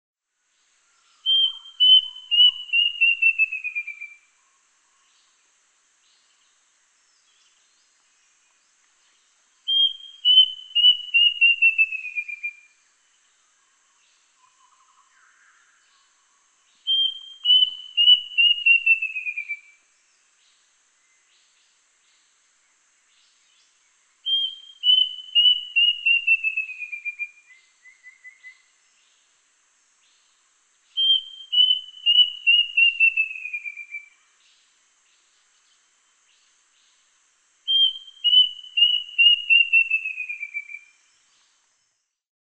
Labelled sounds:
Plaintive Cuckoo (Cacomantis merulinus)
- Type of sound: song
- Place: Deremakot forest reserve, Sabah, Borneo, Malaysia
- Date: 2017-02-08 11:00